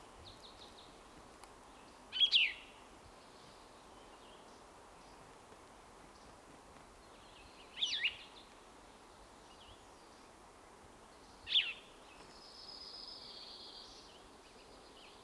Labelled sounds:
Plumbeous Vireo (Vireo plumbeus)
- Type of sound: song
- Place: Cibola National Forest (near Cedar Crest), Bernalillo County, New Mexico--Sulfur Canyon Picnic area, United States
- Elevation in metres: 2200
- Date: 2023-05-02 09:00